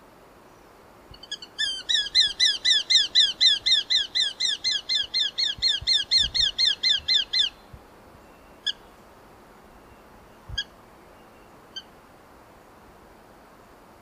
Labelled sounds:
Bat Falcon (Falco rufigularis)
- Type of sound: call
- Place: Virgen del Socorro, Alajuela, Costa Rica
- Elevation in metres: 850
- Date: 2016-10-09 07:30